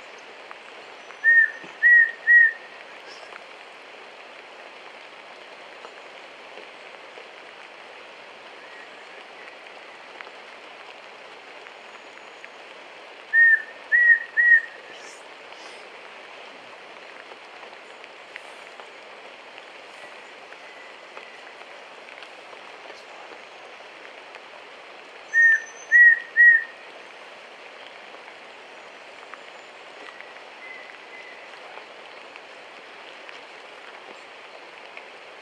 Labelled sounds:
White-bellied Antpitta (Grallaria hypoleuca)
- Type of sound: song